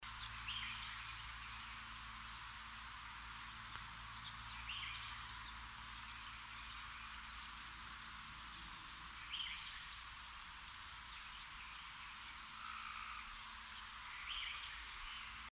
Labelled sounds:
White-eyed Vireo (Vireo griseus)
- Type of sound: call
- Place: Hardin, Marshall County, Kentucky, United States
- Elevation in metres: 110
- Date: 2016-04-26 10:30